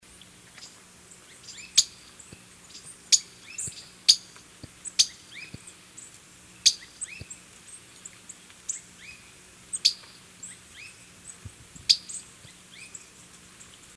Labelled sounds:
Streaked Tuftedcheek (Pseudocolaptes boissonneautii)
- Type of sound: call
- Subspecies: oberholseri
- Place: Loja: Cerro Acanamá, Ecuador
- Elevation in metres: 3100
- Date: 1992-11-06 06:30